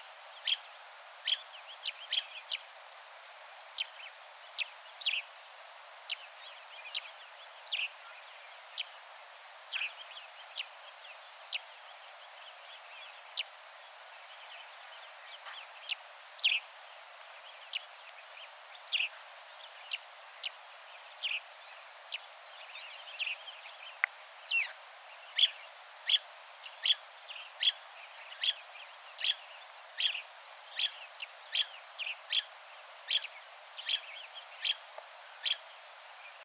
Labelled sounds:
Lesser Honeyguide (Indicator minor)
- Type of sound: song